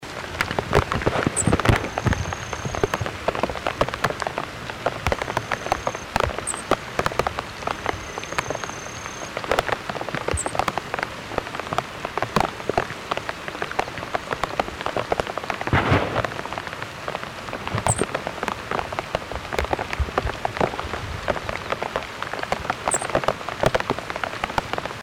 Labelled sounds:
Black-masked Finch (Coryphaspiza melanotis)
- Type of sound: call
- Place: Serra da Saudade, Quartel Geral, Minas Gerais, Brazil
- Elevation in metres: 850
- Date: 2008-03-15 10:00
- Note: Call from a lone male